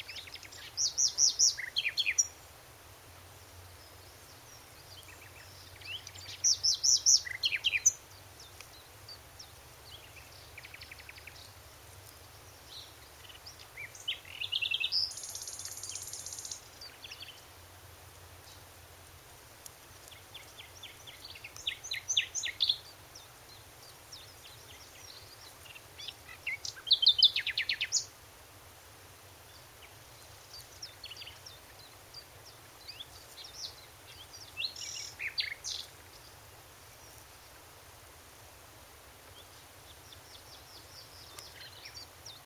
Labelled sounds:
Common Nightingale (Luscinia megarhynchos)
- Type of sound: song